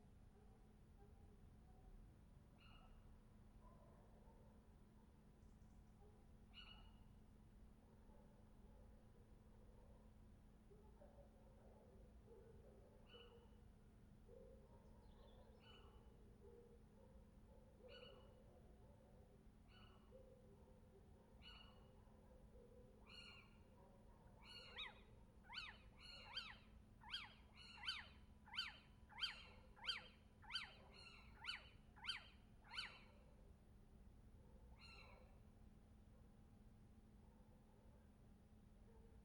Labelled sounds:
Little Owl (Athene noctua)
- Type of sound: call
- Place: Villelongue-de-la-Salanque, Pyrénées-Orientales, Occitanie, France
- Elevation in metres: 10
- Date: 2018-11-02 06:00
- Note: habitat : ville, quartier résidentiel 2 individus